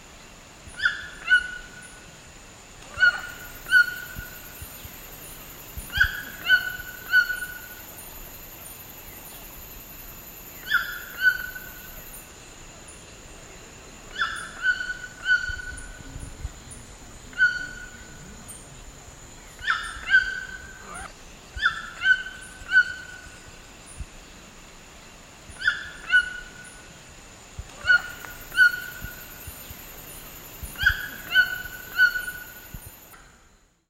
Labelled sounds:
White-throated Toucan (Ramphastos tucanus)
- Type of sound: song